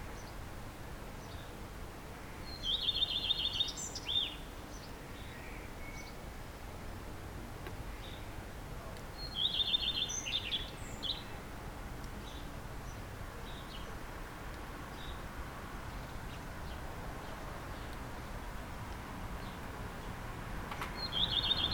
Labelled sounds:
Common Redstart (Phoenicurus phoenicurus)
- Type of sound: song